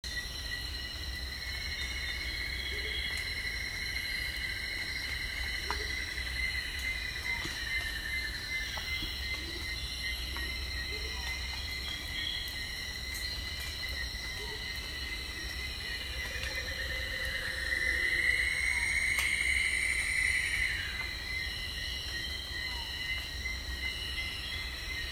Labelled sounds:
Cinnamon-throated Woodcreeper (Dendrexetastes rufigula)
- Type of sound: song
- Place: Centro de Investigación y Conservación de Río Los Amigos (CICRA), Peru
- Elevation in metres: 260
- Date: 2018-08-12 05:30